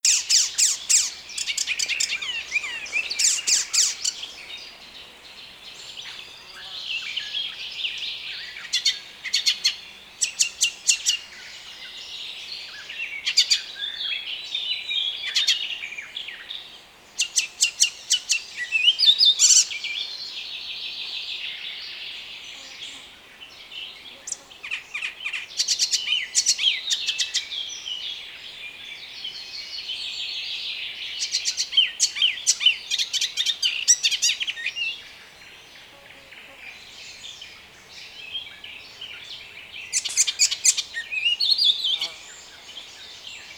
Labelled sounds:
Icterine Warbler (Hippolais icterina)
- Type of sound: imitation, song
- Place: Mörkö, Södermanland, Sweden
- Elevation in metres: 0
- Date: 2016-05-24 09:00
- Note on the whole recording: A Great Spotted Woodpecker calls, immediately followed by the Icterine warbler mimicking a Great Spotted Woodpecker (00:50.0). The reverse (the Icterine warbler mimicking a Great Spotted Woodpecker, immediately followed by an actual Great Spotted Woodpecker drumming) can be heard in XC345624. Also mimicks Woodcock (Scolopax rusticola) 00:24.1, Jackdaw (Corvus monedula) 00:24.6